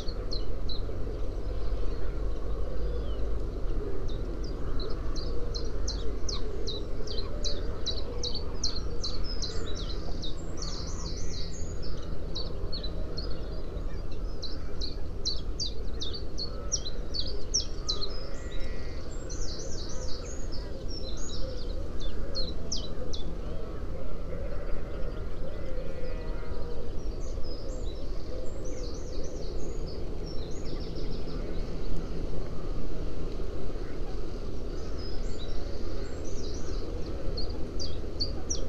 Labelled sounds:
Common Chiffchaff (Phylloscopus collybita)